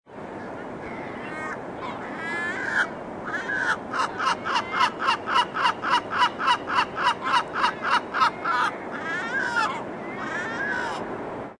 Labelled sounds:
Yellow-legged Gull (Larus michahellis)
- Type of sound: song
- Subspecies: atlantis
- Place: Montaña Clara, Lanzarote, Las Palmas, Canary Islands, Spain
- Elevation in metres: 200
- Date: 2020-01-21 05:00